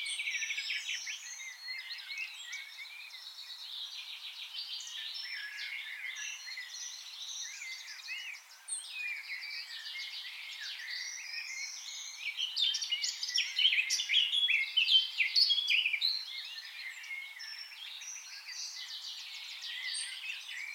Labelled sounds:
Eurasian Blackcap (Sylvia atricapilla)
- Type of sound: song